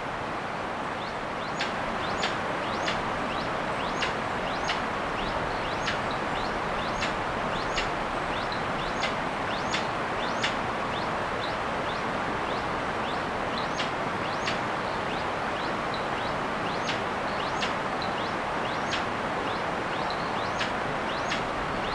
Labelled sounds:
Sickle-winged Guan (Chamaepetes goudotii)